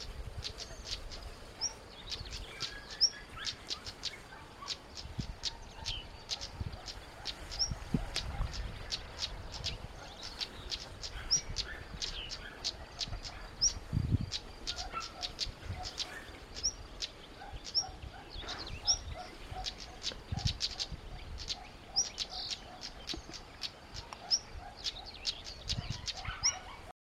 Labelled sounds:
European Stonechat (Saxicola rubicola)
- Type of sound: alarm call